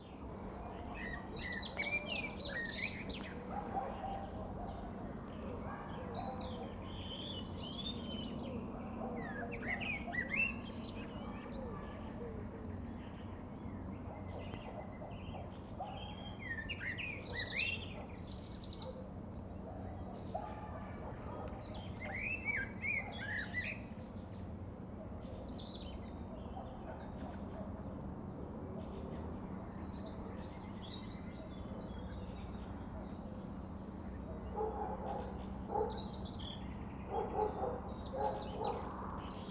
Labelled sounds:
Common Blackbird (Turdus merula)
- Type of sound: song
- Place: Mykolaiv, Mykolaivs'kyi district, L'vivs'ka oblast, Ukraine
- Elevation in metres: 280
- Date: 2023-05-08 20:30